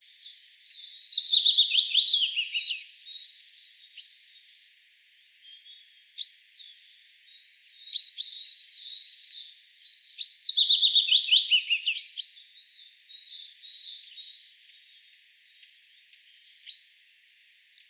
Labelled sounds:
Willow Warbler (Phylloscopus trochilus)
- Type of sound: song
- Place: Augsburg, Siebentischwald, Siebenbrunner Quellflur (north), Germany
- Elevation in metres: 500
- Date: 2013-04-24 09:00
- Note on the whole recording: in mixed forest with high rate of bushes